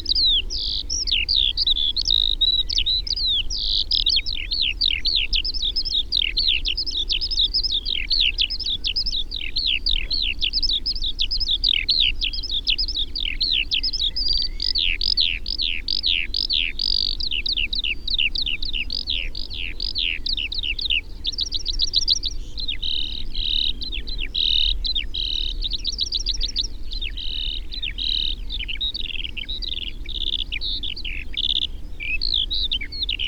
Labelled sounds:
Eurasian Skylark (Alauda arvensis)
- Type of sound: song